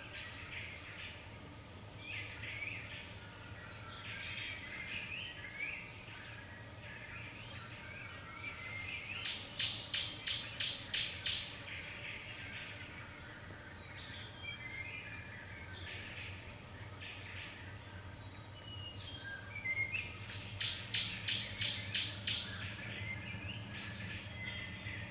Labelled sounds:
Common Square-tailed Drongo (Dicrurus ludwigii)
- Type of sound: call